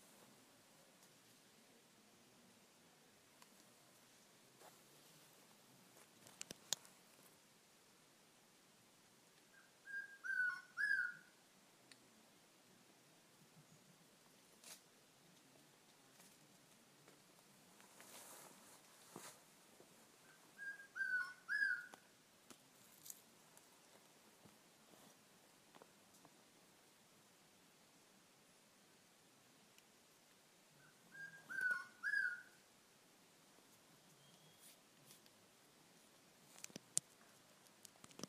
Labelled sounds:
Chestnut-crowned Antpitta (Grallaria ruficapilla)
- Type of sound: song